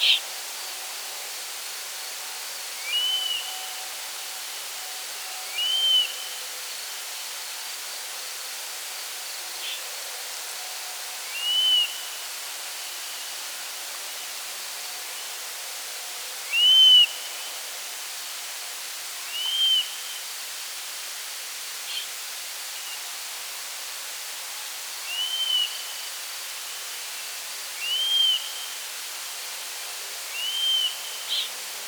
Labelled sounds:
Eurasian Stone-curlew (Burhinus oedicnemus)